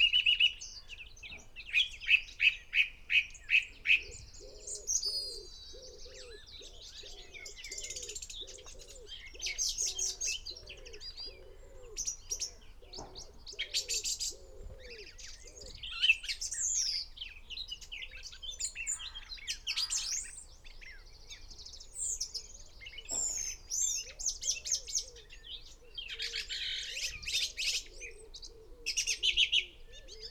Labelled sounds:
Song Thrush (Turdus philomelos)
- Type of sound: song